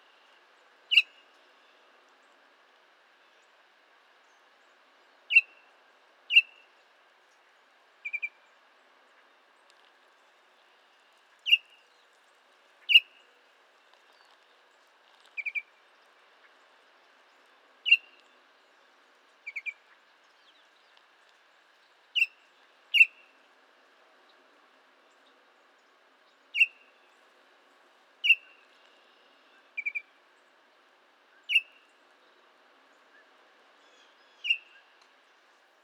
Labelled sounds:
Baltimore Oriole (Icterus galbula)